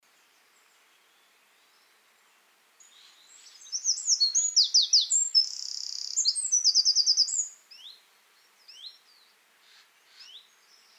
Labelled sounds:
Eurasian Wren (Troglodytes troglodytes)
- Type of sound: call, song
- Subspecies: indigenus
- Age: adult
- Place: Muckleburgh Hill, nr Weybourne Camp, Kelling, Norfolk, England, United Kingdom
- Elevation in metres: 50
- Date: 2022-06-07 08:52